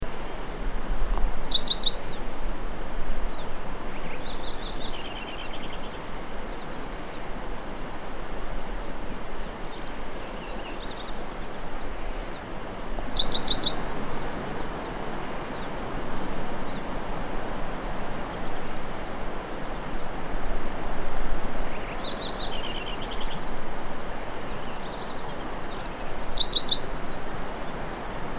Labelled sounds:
MacGillivray's Warbler (Geothlypis tolmiei)
- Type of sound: song
- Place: Rico Hot Springs, Rico, Dolores County, Colorado, United States
- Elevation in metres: 2700
- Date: 2016-06-29 10:55
- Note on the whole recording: Extended cut of song from bird in mid-stature woods near hot springs. Silence gap spans about 45 seconds